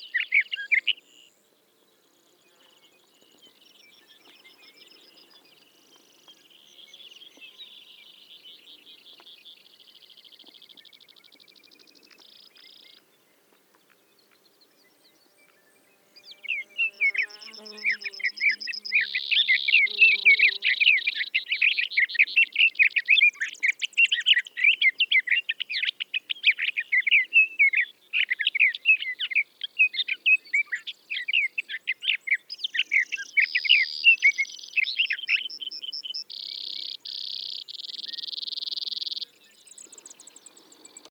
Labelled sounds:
Sage Thrasher (Oreoscoptes montanus)
- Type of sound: song